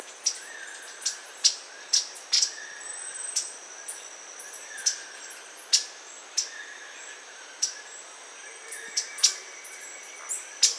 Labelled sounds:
Dusky-faced Tanager (Mitrospingus cassinii)
- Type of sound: call
- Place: Achiote, Colón, Panama
- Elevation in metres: 10
- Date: 2019-02-11 16:45